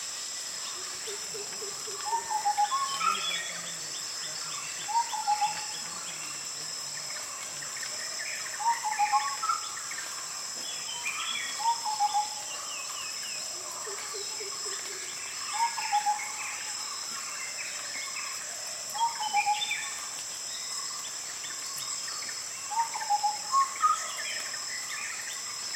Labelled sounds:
Indian Scimitar Babbler (Pomatorhinus horsfieldii)
- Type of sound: duet
- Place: Gonikoppal, Kodagu, Karnataka, India
- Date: 2012-08-05